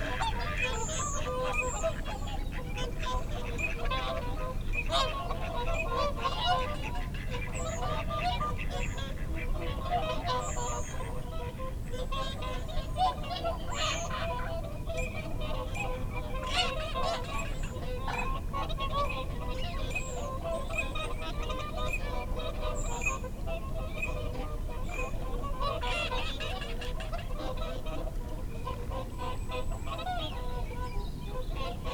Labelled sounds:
Whooper Swan (Cygnus cygnus)